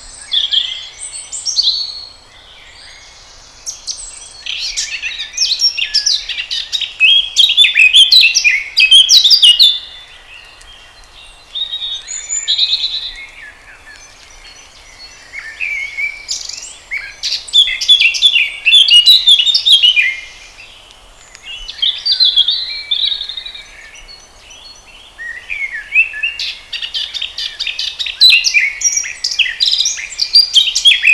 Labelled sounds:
Eurasian Blackcap (Sylvia atricapilla)
- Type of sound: song